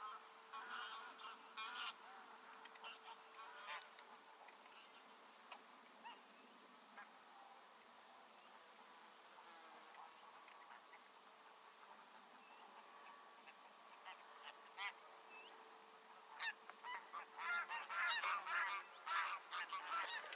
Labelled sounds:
Greylag Goose (Anser anser)